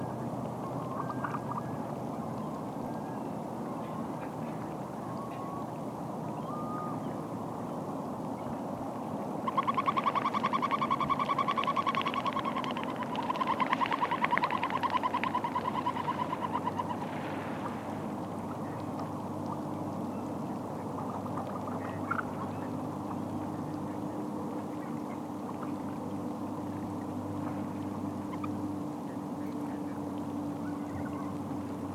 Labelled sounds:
Surf Scoter (Melanitta perspicillata)
- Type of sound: call
- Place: Olympia, Thurston County, Washington, United States
- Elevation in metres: 50
- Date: 2014-11-16 16:00
- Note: Two males displaying to a female